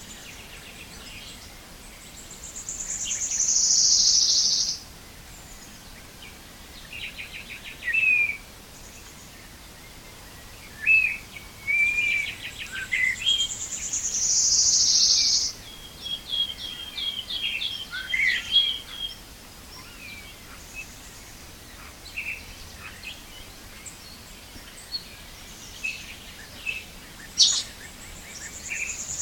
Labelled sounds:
Wood Warbler (Phylloscopus sibilatrix)
- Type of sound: song